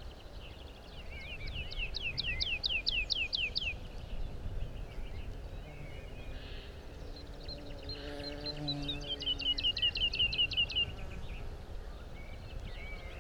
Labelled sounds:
Woodlark (Lullula arborea)
- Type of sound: song